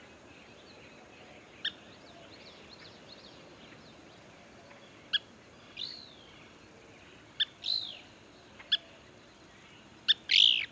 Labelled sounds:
Couch's Kingbird (Tyrannus couchii)
- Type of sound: call